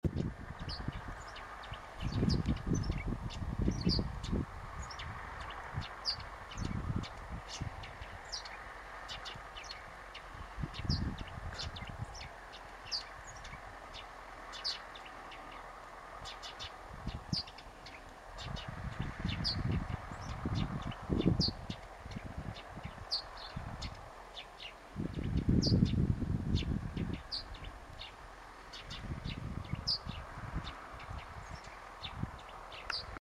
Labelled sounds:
Yellowhammer (Emberiza citrinella)
- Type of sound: call
- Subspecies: citrinella
- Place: Toky, Pidvolochys'kyi district, Ternopil's'ka oblast, Ukraine
- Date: 2016-09-11 13:44